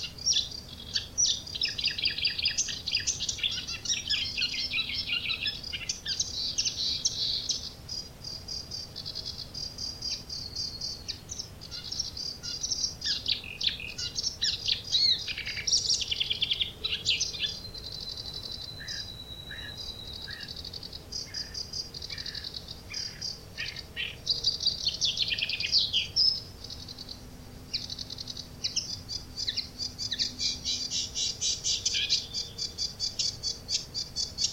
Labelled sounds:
Marsh Warbler (Acrocephalus palustris)
- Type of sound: song